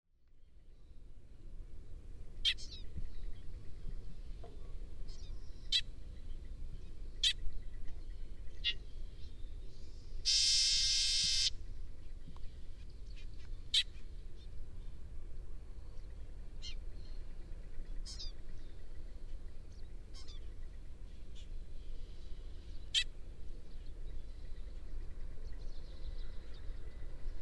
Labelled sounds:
Trumpeter Finch (Bucanetes githagineus)
- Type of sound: call, song
- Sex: male
- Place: Los Molinos Reservoir, Fuerteventura, Canary Islands, Spain
- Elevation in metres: 130
- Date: 2023-12-08 13:00